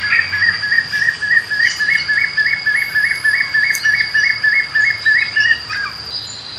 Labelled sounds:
Black-fronted Nunbird (Monasa nigrifrons)
- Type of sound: song
- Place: Setor Samambaia, mata seca, perto da UFG-Agronomia, Goiânia-Goiás, Brazil
- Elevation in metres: 750
- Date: 2019-02-26 7:27